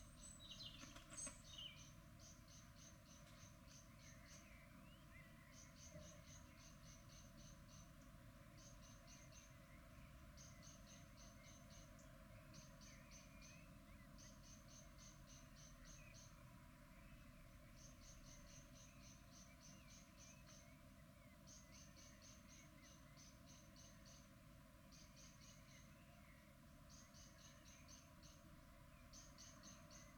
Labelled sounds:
Common Blackbird (Turdus merula)